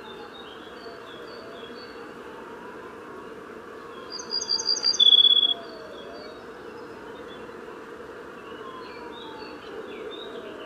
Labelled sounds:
Ortolan Bunting (Emberiza hortulana)
- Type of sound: song